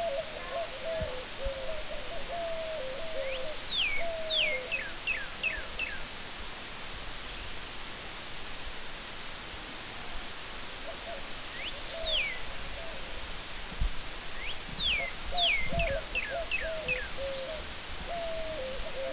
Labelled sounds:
Northern Cardinal (Cardinalis cardinalis)
- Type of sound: song